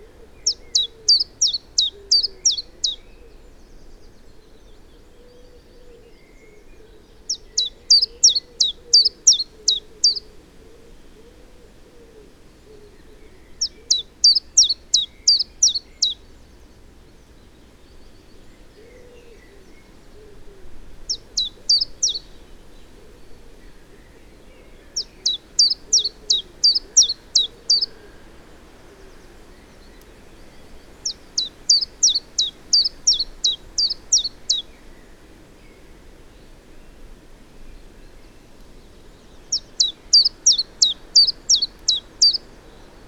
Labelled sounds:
Common Chiffchaff (Phylloscopus collybita)
- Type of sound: song